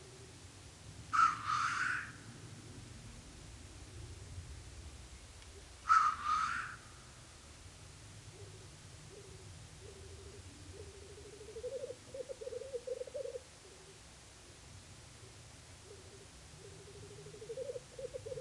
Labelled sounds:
Black Grouse (Lyrurus tetrix)
- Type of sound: song